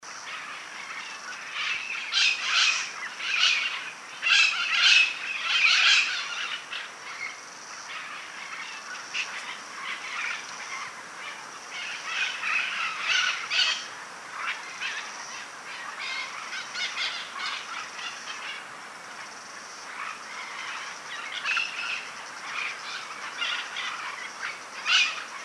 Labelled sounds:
Mitred Parakeet (Psittacara mitratus)